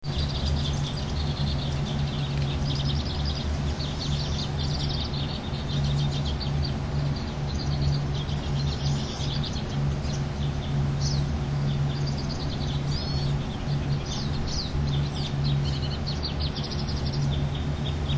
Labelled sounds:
Two-barred Crossbill (Loxia leucoptera)
- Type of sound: song
- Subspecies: leucoptera
- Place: Sandia Crest, Bernalillo County, New Mexico, United States
- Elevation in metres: 3230
- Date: 2012-07-19